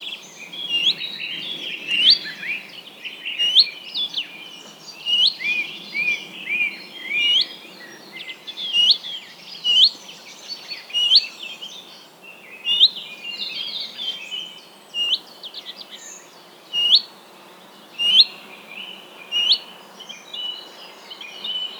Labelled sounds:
Willow Warbler (Phylloscopus trochilus)
- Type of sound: call
- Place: Augsburg, Lech km: 49, 6, Germany
- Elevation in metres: 500
- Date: 2014-06-14 07:00